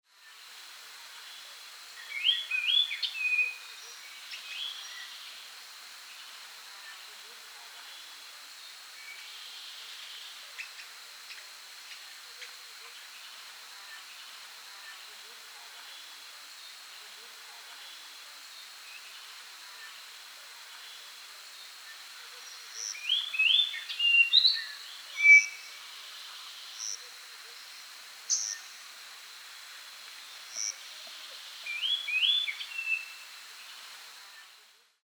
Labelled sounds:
Mountain Yellow Warbler (Iduna similis)
- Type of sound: song
- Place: Echuya Central Forest Reserve, Kabale, Western Region, Uganda
- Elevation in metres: 2400
- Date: 2015-02-25 10:00